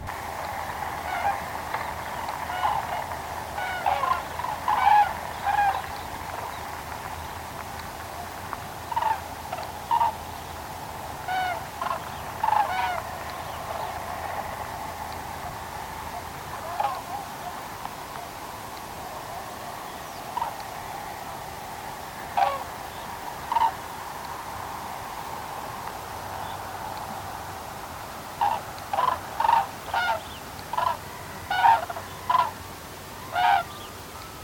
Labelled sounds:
Common Crane (Grus grus)
- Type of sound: flight call
- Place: Giffaumont-Champaubert, Marne, Grand Est, France
- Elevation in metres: 140
- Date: 1994-03-11 17:00